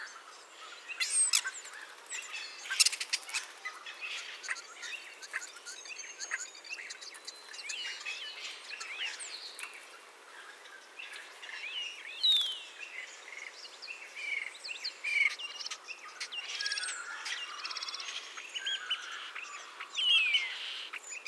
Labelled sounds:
Common Starling (Sturnus vulgaris)
- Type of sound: song